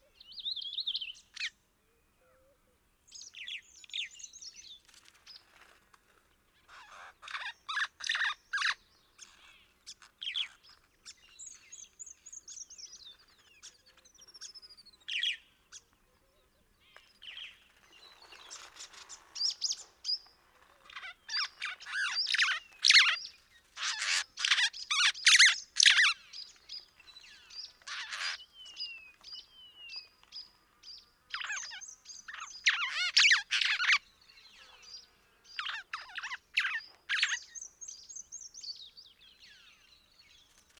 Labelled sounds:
White-browed Sparrow-Weaver (Plocepasser mahali)
- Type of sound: song